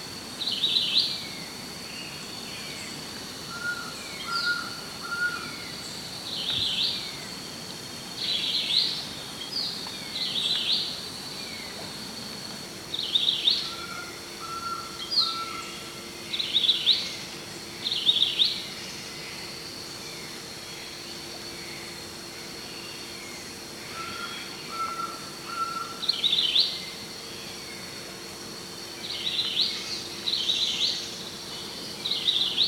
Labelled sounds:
Rufous-naped Greenlet (Pachysylvia semibrunnea)
- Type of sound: song